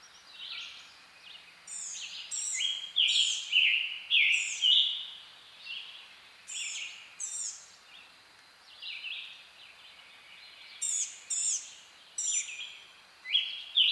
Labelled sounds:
Scarlet Tanager (Piranga olivacea)
- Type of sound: song